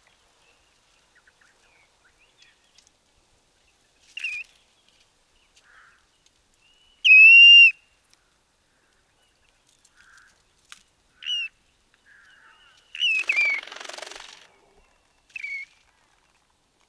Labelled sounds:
Blue-naped Mousebird (Urocolius macrourus)
- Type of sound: call